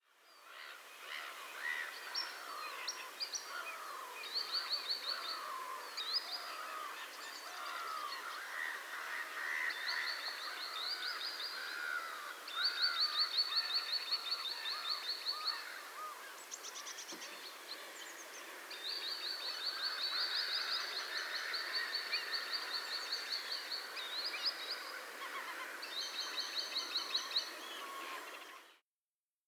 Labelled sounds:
Green Sandpiper (Tringa ochropus)
- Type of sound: flight call
- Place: Robertsfors Ö, Robertsfors Municipality, Västerbottens län, Sweden
- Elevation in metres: 0
- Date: 2020-07-21 01:00
- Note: At least two birds calling